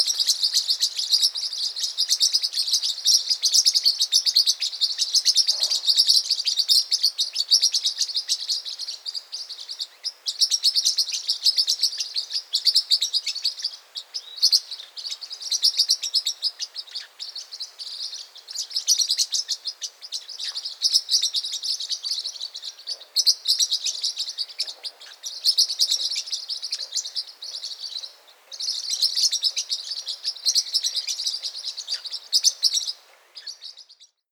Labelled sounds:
Spectacled Parrotlet (Forpus conspicillatus)
- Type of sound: call
- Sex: male
- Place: Mana Dulce, Cundinamarca, Colombia
- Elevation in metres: 380
- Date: 2020-03-04 15:30
- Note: same ind. as XC534546